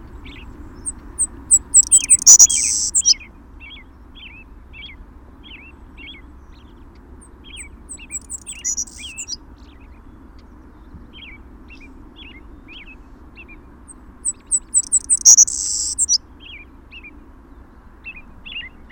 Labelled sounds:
Savannah Sparrow (Passerculus sandwichensis)
- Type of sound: song